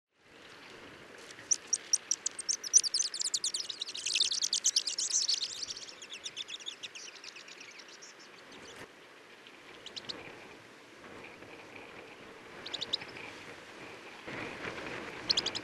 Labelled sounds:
Plain-mantled Tit-Spinetail (Leptasthenura aegithaloides)
- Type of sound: call
- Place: Embalse El Yeso, Región Metropolitana, Chile
- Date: 2018-11-29 14:00
- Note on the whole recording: Excited calls. ID certainty 90%